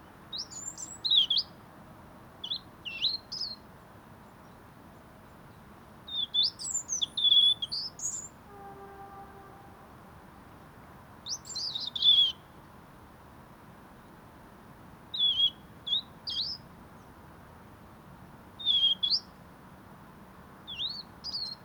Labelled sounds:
European Robin (Erithacus rubecula)